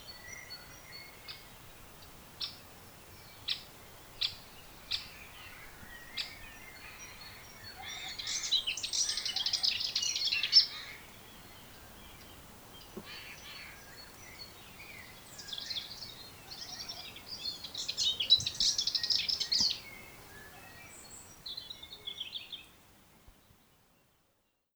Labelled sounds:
Eastern Subalpine Warbler (Curruca cantillans)
- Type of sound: song